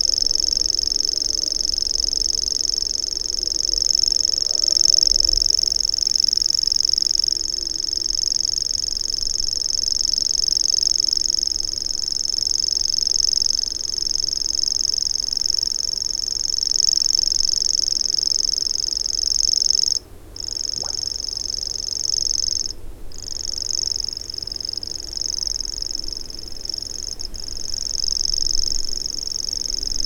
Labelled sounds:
Common Grasshopper Warbler (Locustella naevia)
- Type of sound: song